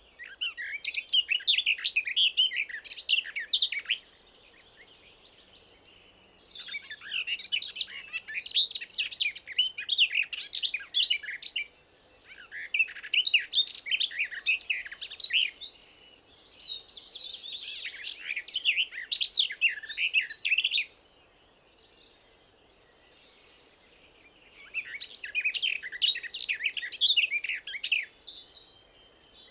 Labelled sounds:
Garden Warbler (Sylvia borin)
- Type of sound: song